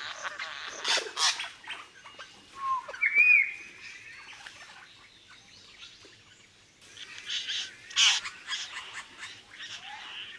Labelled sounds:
Satin Bowerbird (Ptilonorhynchus violaceus)
- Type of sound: call